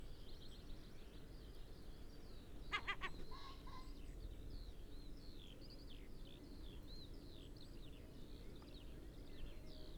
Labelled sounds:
European Herring Gull (Larus argentatus)
- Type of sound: call, flight call
- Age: adult
- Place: Ryedale District (near West Heslerton), North Yorkshire, England, United Kingdom
- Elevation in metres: 160
- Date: 2020-04-30 06:00
- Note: Herring gull call ... dpa 4060s in parabolic to MixPre3 ... not edited ... background noise